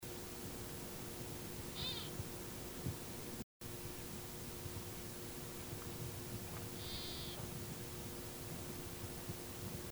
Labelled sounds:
White-tipped Plantcutter (Phytotoma rutila)
- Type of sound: call
- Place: Bolivia La Paz: La Paz Canyon 3200 m, Bolivia
- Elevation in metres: 3200
- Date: 1987-04-26